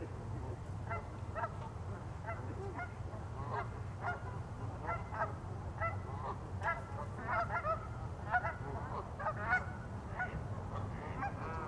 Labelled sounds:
Cackling Goose (Branta hutchinsii)
- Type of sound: call
- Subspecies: hutchinsii
- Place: Loveland, Larimer County, Colorado, United States
- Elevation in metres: 1500
- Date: 2016-03-13 12:00
- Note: Suburban park (North Lake Park). Sounds from one or two birds in a resting flock of about 100 wintering Cackling Geese. A lower-pitched single honk from a Canada Goose is heard at 0:03, 0:06 and 0:08